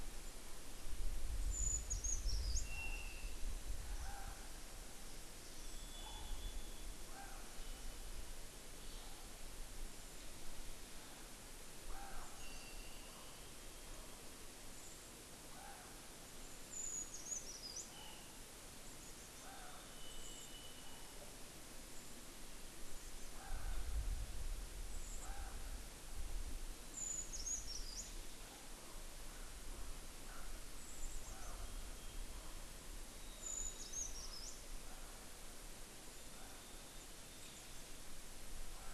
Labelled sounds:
Brown Creeper (Certhia americana)
- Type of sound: song
- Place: Ramsay Island, Haida Gwaii, British Columbia, Canada
- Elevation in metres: 20
- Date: 2013-06-15 06:30
- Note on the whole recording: SM2, unmodified